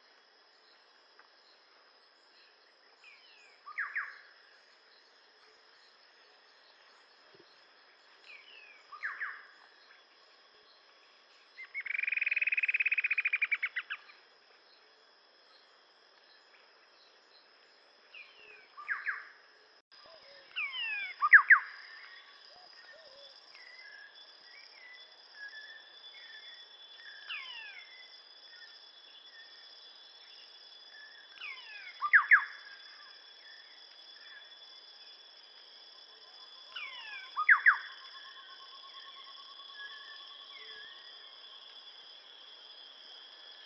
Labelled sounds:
Moustached Wren (Pheugopedius genibarbis)